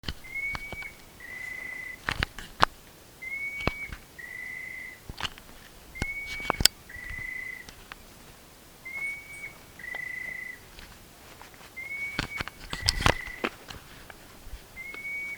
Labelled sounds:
Muisca Antpitta (Grallaria rufula)
- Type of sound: alarm call
- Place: BioAndina Reserve entrance Road, Guasca, Cundinamarca, Colombia
- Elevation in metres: 2700
- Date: 2014-06-08 09:00